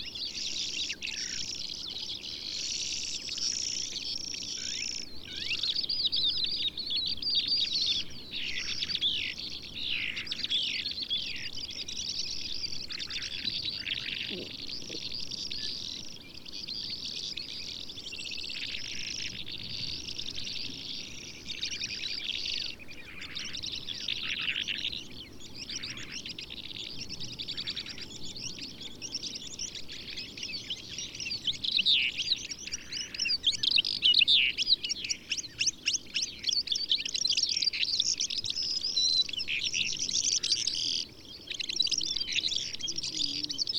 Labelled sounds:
Mediterranean Short-toed Lark (Alaudala rufescens)